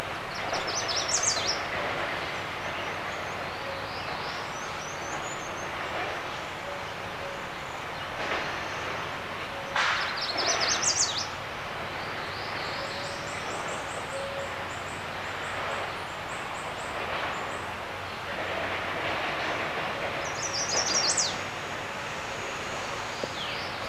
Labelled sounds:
Chestnut-sided Warbler (Setophaga pensylvanica)
- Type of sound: song
- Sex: male
- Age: adult
- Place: North Woods, Central Park, United States
- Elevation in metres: 30
- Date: 2023-05-07 11:00
- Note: Recorded with my ZOOM H5 Handy Recorder and High Pass Filter applied with Audacity Yellow Warbler sitting one meter from the Singing Chestnut-sided Warbler and at first I thought it was the Yellow Warbler Singing. But the bird took off and the song continued and it was the Chestnut-sided. No picture of the Yellow Warbler sitting just in front of me as I was busy with the recording